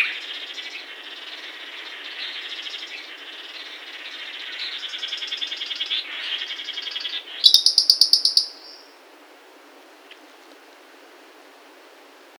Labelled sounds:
Blue Manakin (Chiroxiphia caudata)
- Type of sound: Lekking display